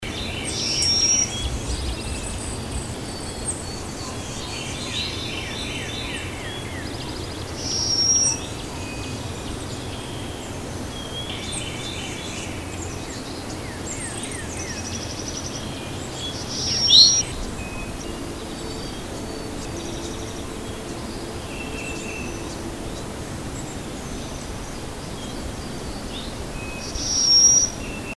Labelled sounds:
Prairie Warbler (Setophaga discolor)
- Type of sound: song
- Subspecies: discolor
- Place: Seven Islands Wildlife Refuge, Knoxville, Tennessee, United States
- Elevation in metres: 150
- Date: 2011-05-01